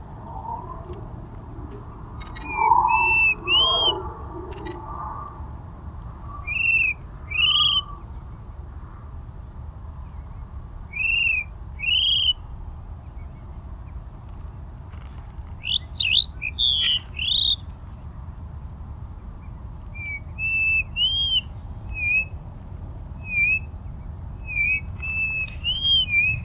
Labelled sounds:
Short-clawed Lark (Certhilauda chuana)
- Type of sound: call
- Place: Rustenburg, Bojanala, North West, South Africa
- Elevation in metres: 1100
- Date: 2019-08-17 08:25